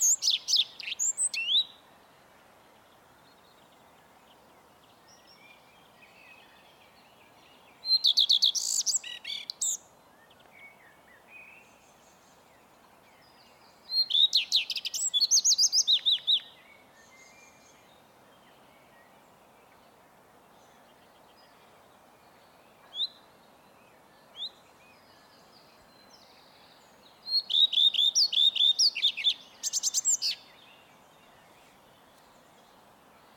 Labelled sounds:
Common Redstart (Phoenicurus phoenicurus)